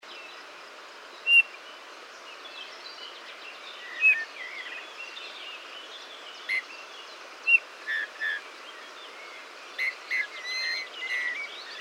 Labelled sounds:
Eurasian Bullfinch (Pyrrhula pyrrhula)
- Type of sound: song
- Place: Fageda de la Grevolosa, Osona, Catalunya, Spain
- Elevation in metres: 1000
- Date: 2019-06-15 10:00